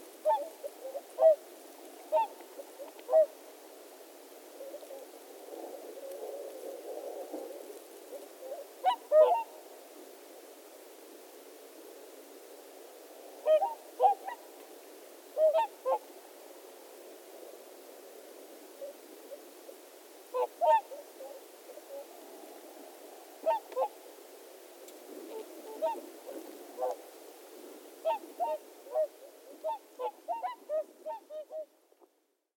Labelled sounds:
Whooper Swan (Cygnus cygnus)